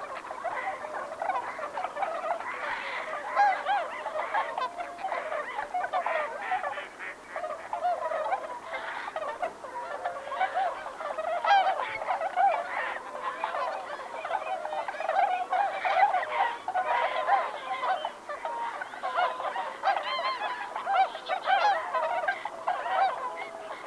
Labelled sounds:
Tundra Swan (Cygnus columbianus)
- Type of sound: call